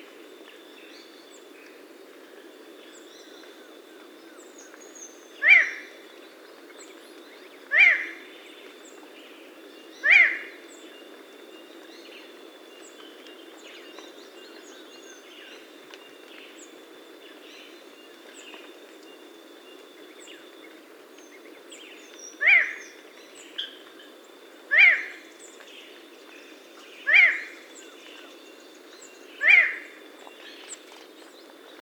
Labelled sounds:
Hooded Tinamou (Nothocercus nigrocapillus)
- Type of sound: song